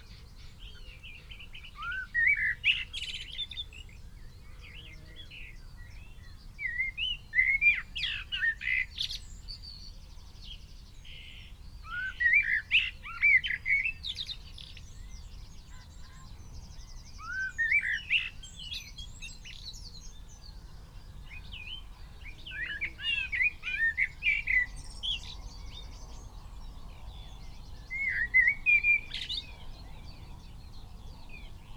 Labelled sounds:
Common Blackbird (Turdus merula)